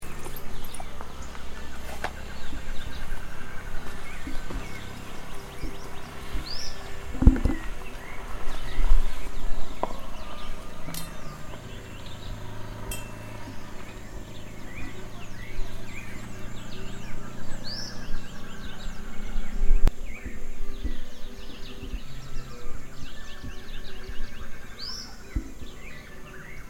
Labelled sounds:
Barred Antshrike (Thamnophilus doliatus)
- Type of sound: song
- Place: Santa Fé de Antioquia, Antioquia, Colombia
- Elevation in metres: 800
- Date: 2017-06-25 07:00
- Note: Heard in forest edge of dry forest. Probably a breeding pair. Recording distance was 20 meters